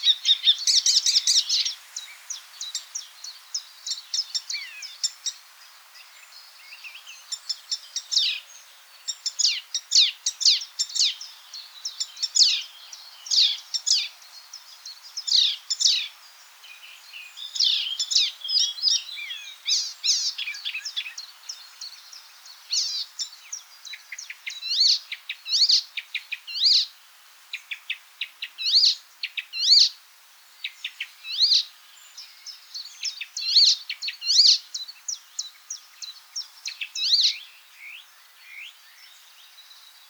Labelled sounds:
Icterine Warbler (Hippolais icterina)